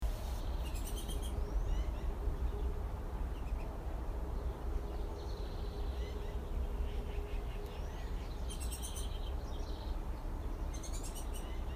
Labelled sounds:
Bullock's Oriole (Icterus bullockii)
- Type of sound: begging call
- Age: juvenile
- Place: McCarran Ranch, Storey County, Nevada, United States
- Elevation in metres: 1300
- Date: 2016-06-14 07:30
- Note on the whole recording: Calls coming from a Bullock's Oriole nest, presumed to be juveniles begging. About 15-20' above me in a large cottonwood